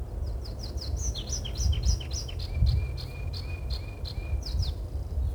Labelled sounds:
Tree Pipit (Anthus trivialis)
- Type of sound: song
- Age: adult
- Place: Dragør, Tårnby Municipality, Capital Region of Denmark, Denmark
- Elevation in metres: 0
- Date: 2023-04-18 14:13